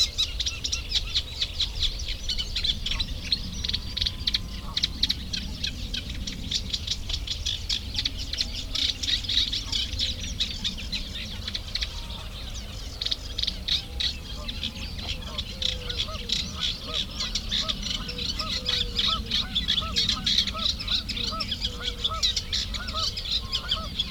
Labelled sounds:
Eurasian Reed Warbler (Acrocephalus scirpaceus)
- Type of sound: song